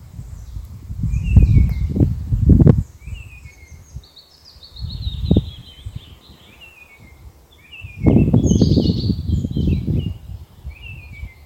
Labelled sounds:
Blyth's Reed Warbler (Acrocephalus dumetorum)
- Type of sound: song